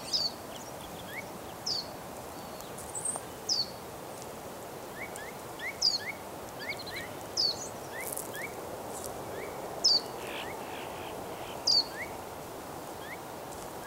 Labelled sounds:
Phainopepla (Phainopepla nitens)